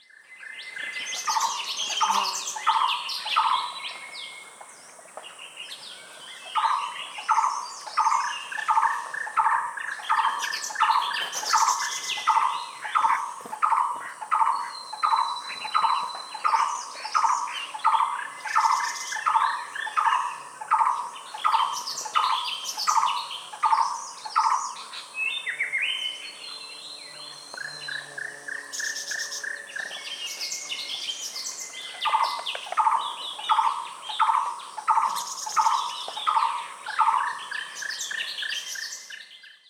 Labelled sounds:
Blue-throated Barbet (Psilopogon asiaticus)
- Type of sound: song
- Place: Tambon Mae Ai, Amphoe Mae Ai, Chang Wat Chiang Mai, Thailand
- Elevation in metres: 1400
- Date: 2016-03-12 08:00